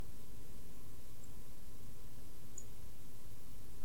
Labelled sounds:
Song Thrush (Turdus philomelos)
- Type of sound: flight call, nocturnal flight call
- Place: Great Britain (near Hunmanby), North Yorkshire, England, United Kingdom
- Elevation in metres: 60
- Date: 2020-04-24 02:15